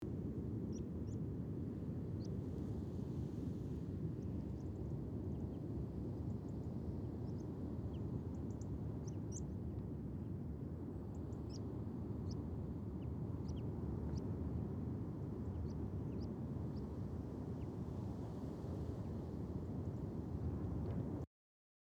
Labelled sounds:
Meadow Pipit (Anthus pratensis)
- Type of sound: flight call
- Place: De Kerf (near Schoorl), Bergen, Noord-Holland, Netherlands
- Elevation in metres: 0
- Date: 2020-11-04 10:00
- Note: W4, zon, langs zee migrerend zuid